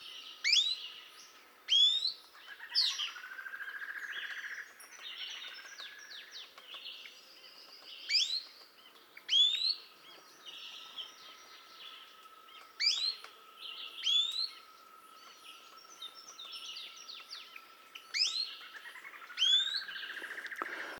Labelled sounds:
Ochre-cheeked Spinetail (Synallaxis scutata)
- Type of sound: song